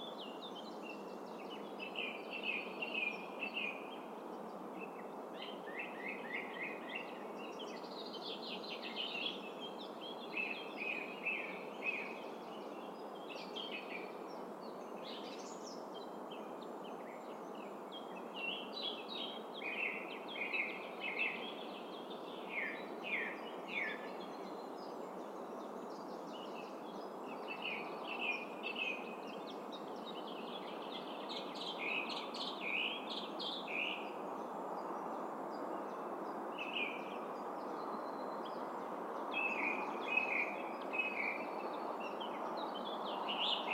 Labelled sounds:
Song Thrush (Turdus philomelos)
- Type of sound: song